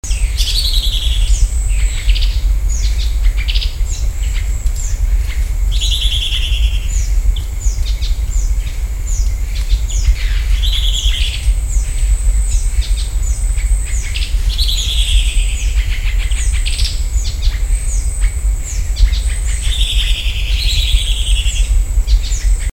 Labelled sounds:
Olivaceous Flatbill (Rhynchocyclus olivaceus)
- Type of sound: song
- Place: Bakhuys mountains, Suriname
- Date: 2005-11-28